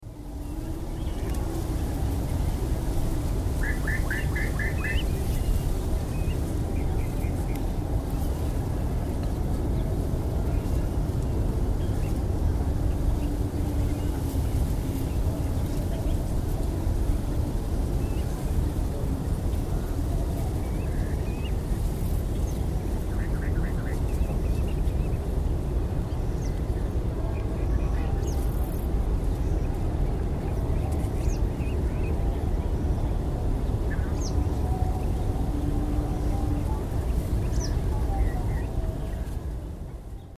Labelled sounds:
Greater Swamp Warbler (Acrocephalus rufescens)
- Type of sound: call
- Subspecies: senegalensis
- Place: Technopôle, Dakar, Senegal
- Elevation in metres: 1
- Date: 2013-01-13 10:30
- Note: call or short song phrase, 2nd bird responding in distance